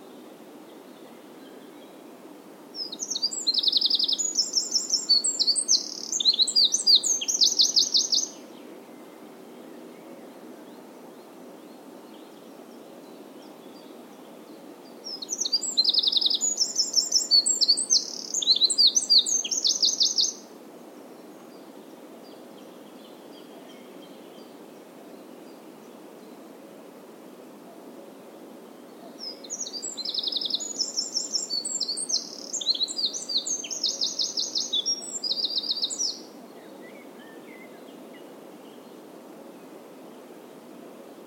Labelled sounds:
Eurasian Wren (Troglodytes troglodytes)
- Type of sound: song